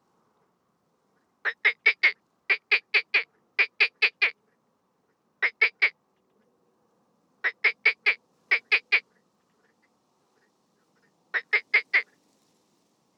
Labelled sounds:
Balkan frog (Pelophylax kurtmuelleri)
- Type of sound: advertisement call